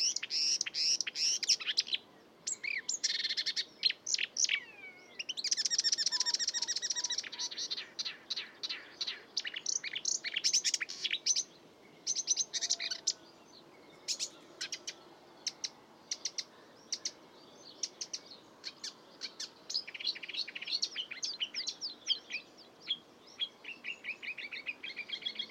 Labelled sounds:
Marsh Warbler (Acrocephalus palustris)
- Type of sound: song